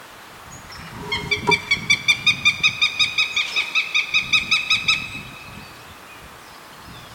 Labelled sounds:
Northern Goshawk (Accipiter gentilis)
- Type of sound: alarm call
- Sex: female
- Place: Berlin, Berlin, Germany
- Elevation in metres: 40
- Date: 2017-12-21 10:49